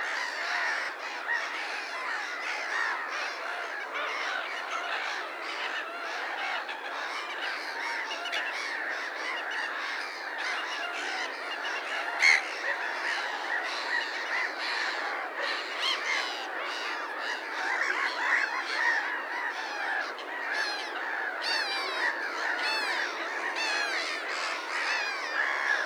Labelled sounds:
Black-headed Gull (Chroicocephalus ridibundus)